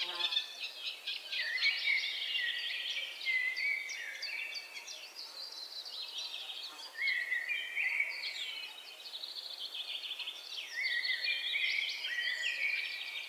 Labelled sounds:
Eurasian Reed Warbler (Acrocephalus scirpaceus)
- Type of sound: song